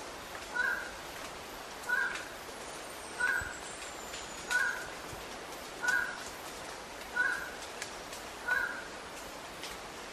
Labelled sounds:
Highland Tinamou (Nothocercus bonapartei)
- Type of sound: song